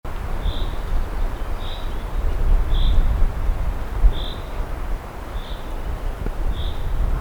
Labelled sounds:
Common Chaffinch (Fringilla coelebs)
- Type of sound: call
- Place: Rastatt (near Forbach), Karlsruhe, Baden-Württemberg, Germany
- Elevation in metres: 950
- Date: 2022-05-28 12:26